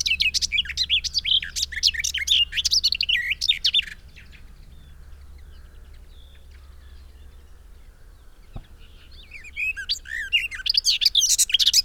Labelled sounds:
Garden Warbler (Sylvia borin)
- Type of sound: song